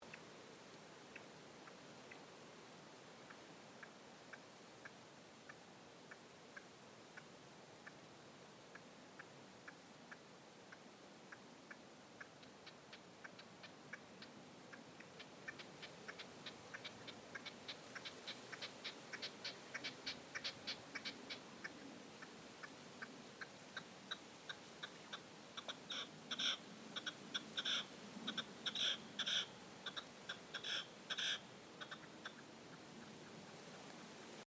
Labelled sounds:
Red-legged Partridge (Alectoris rufa)
- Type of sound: song
- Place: Great Britain (near Empingham), Rutland, England, United Kingdom
- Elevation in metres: 70
- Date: 2019-08-13 13:30
- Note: Series of calls followed by 'song' given by presumed male; some wind noise in background